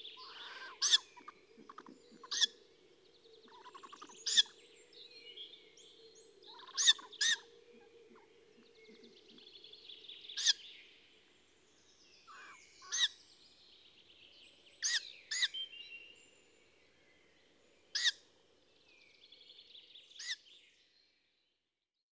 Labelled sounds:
Great Grey Owl (Strix nebulosa)